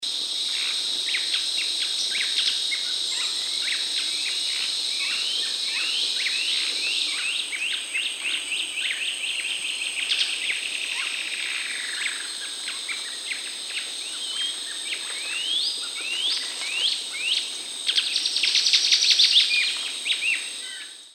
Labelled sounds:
Cinereous Antshrike (Thamnomanes caesius)
- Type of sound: call, song
- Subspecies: hoffmannsi
- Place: Cristalino Jungle Lodge, MT, Brazil
- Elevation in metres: 250
- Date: 2000-09-15 11:30